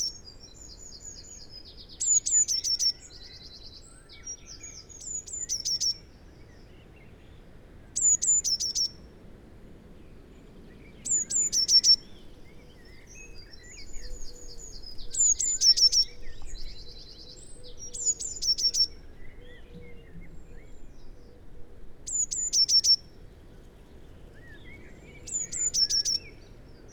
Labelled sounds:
Eurasian Blue Tit (Cyanistes caeruleus)
- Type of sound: song